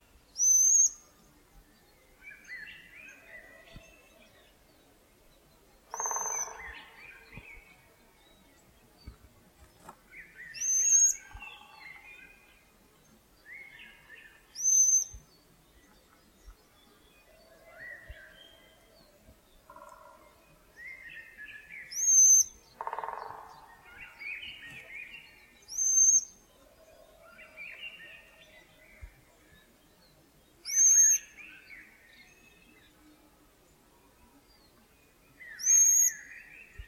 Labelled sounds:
Eurasian Pygmy Owl (Glaucidium passerinum)
- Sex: female
- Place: Gmina Białowieża, hajnowski, podlaskie, Poland
- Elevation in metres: 160
- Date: 2017-03-17 07:30